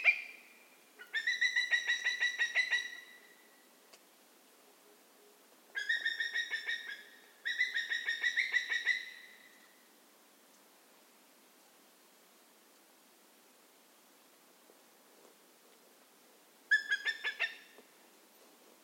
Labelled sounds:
Crowned Eagle (Stephanoaetus coronatus)
- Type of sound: call